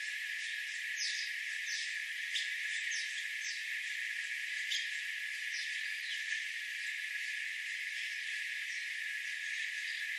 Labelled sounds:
Common House Martin (Delichon urbicum)